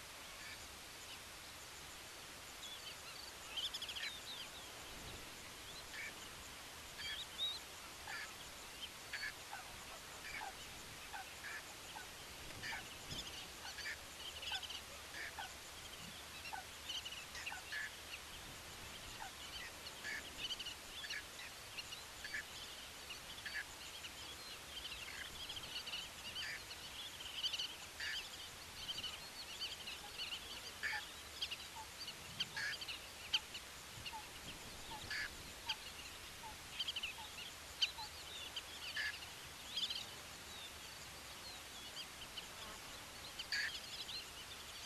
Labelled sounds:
Collared Pratincole (Glareola pratincola)